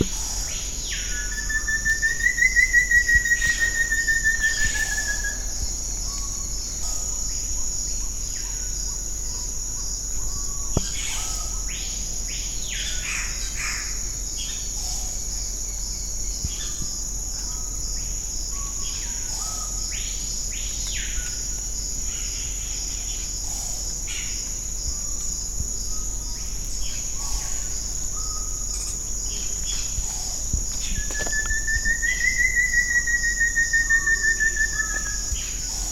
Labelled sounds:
Rufous-fronted Antthrush (Formicarius rufifrons)
- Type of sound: song
- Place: Inkaterra Guides Field Station, Tambopata, Madre de Dios, Peru
- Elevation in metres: 200
- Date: 2019-08-31 08:30